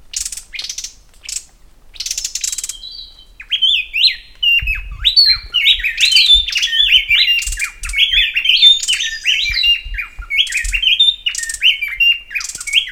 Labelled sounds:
Grey-breasted Wood Wren (Henicorhina leucophrys)